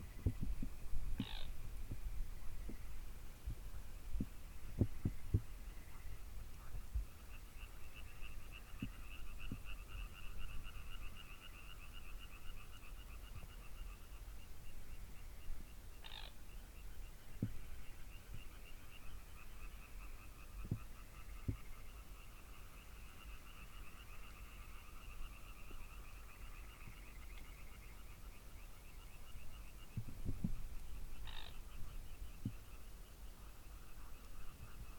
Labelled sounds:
Baillon's Crake (Zapornia pusilla)
- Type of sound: call
- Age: adult
- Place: Arrondissement d'Abbeville (near Ponthoile), Somme, Hauts-de-France, France
- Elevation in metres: 0
- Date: 2021-06-06 23:52